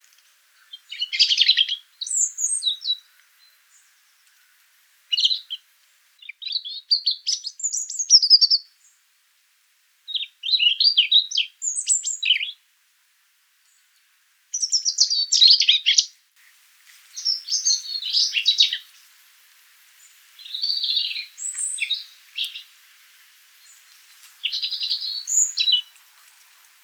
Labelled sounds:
European Robin (Erithacus rubecula)
- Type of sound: song
- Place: Località Poderone, Magliano in Toscana, Grosseto, Italy
- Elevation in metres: 70
- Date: 2008-09-30 18:30